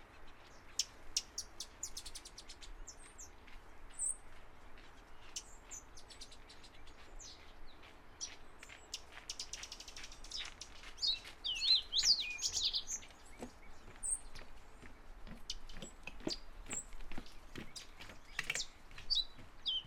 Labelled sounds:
Sooty Fox Sparrow (Passerella unalaschcensis)